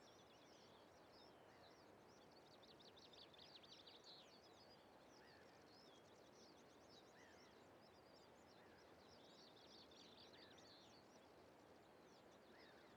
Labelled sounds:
Common Linnet (Linaria cannabina)
- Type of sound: song